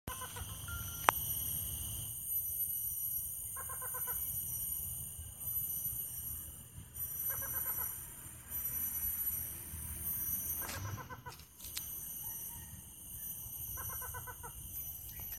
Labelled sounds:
Red-legged Crake (Rallina fasciata)
- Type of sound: call
- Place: Singapore Botanic Gardens, Singapore
- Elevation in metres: 20
- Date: 2018-01-24 08:08
- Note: Calling from among ferns; recording taken along footpath, approximately 5 m or less from source. About 1 second after recording was stopped, the bird made the 'grriiirrrr' call